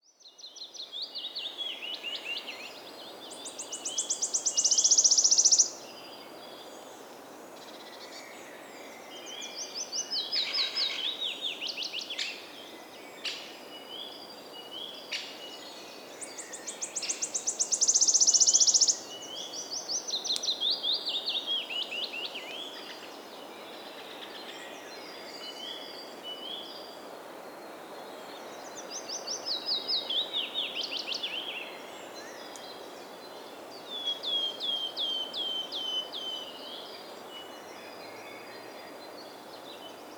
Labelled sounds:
Wood Warbler (Phylloscopus sibilatrix)
- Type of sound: song
- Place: Gmina Wyry (near Wyry), Powiat mikołowski, Śląskie, Poland
- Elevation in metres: 260
- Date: 2021-04-30 18:20